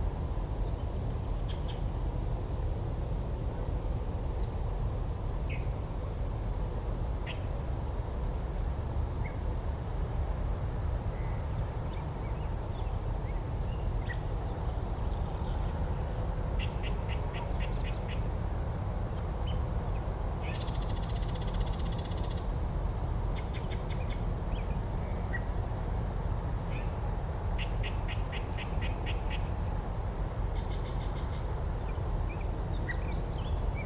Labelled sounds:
Yellow-breasted Chat (Icteria virens)
- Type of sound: song